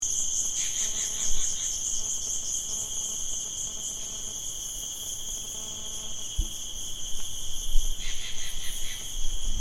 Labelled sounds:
Inca Jay (Cyanocorax yncas)
- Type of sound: song
- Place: Andes, Heliconia, Antioquia, Colombia
- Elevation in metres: 1900
- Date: 2017-07-02 08:30
- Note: Three individuals at understory on forest interior near the trail. Recording distance was 10 meters